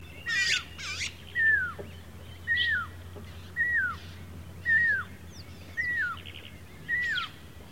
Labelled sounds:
Pearl-spotted Owlet (Glaucidium perlatum)
- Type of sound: song
- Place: Ndutu, Tanzania
- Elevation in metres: 1600
- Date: 2011-11-24 02:30